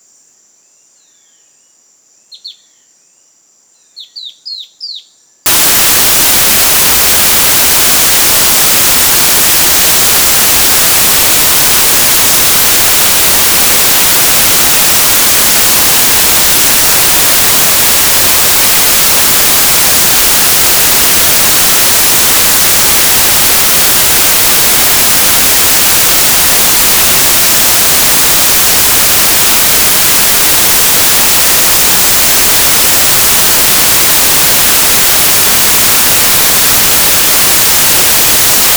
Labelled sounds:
Black-throated Antbird (Myrmophylax atrothorax)
- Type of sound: call, song
- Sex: female, male
- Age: adult
- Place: Camino Santa Cruz, Vaupes, Colombia
- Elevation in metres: 200
- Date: 2023-03-08 07:34